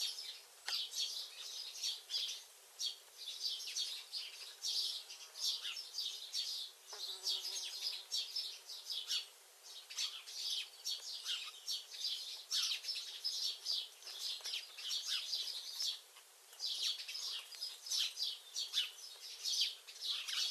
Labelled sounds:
House Sparrow (Passer domesticus)